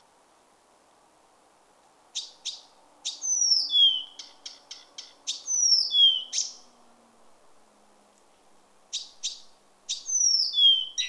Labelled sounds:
Blyth's Reed Warbler (Acrocephalus dumetorum)